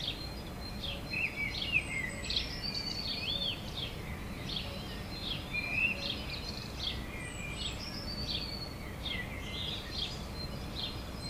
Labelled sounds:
Common Blackbird (Turdus merula)
- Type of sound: song